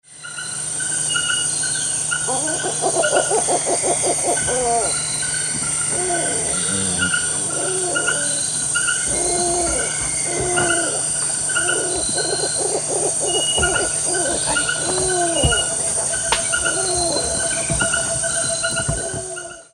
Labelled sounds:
Zigzag Heron (Zebrilus undulatus)
- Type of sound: alarm call
- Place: Sucumbíos: 'Sacha Lodge', n bank Río Napo, Ecuador
- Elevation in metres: 230
- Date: 1996-01-29